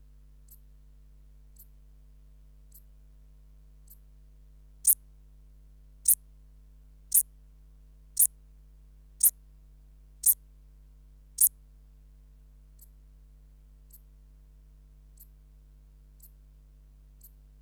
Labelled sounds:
Uvarov's Marbled Bush-cricket (Eupholidoptera uvarovi)
- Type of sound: calling song
- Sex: male
- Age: adult
- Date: 2005-06-15 15:15
- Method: studio recording
- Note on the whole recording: original filename: EUUV0514.wav